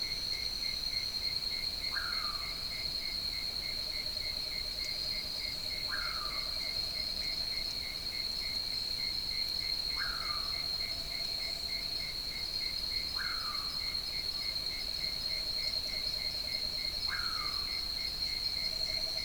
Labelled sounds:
Ocellated Poorwill (Nyctiphrynus ocellatus)
- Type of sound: song